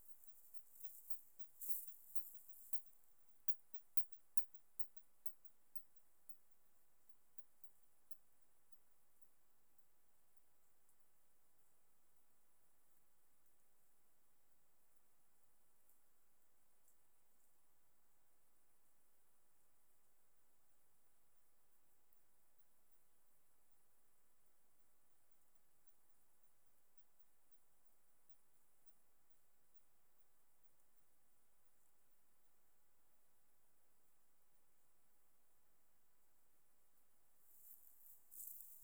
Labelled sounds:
Great Green Bush-cricket (Tettigonia viridissima)
- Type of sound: calling song
- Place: Plasmolen Riethorsterweg, Netherlands
- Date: 2020-08-29 21:00